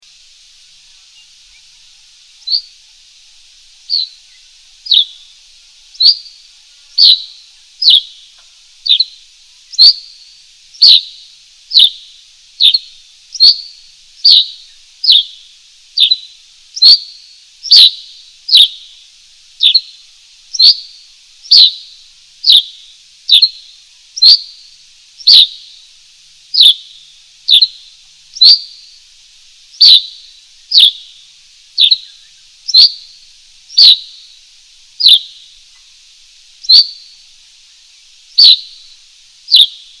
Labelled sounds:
Nicholson's Pipit (Anthus nicholsoni)
- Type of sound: song
- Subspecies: petricolus
- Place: Crystal Springs Mountain Resort, Pilgrim's Rest, Mpumalanga, South Africa
- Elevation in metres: 1600
- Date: 2015-11-10 07:00